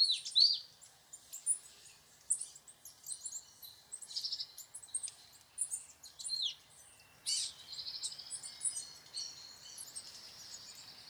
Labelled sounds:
Yellow-bellied Tit (Pardaliparus venustulus)
- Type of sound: song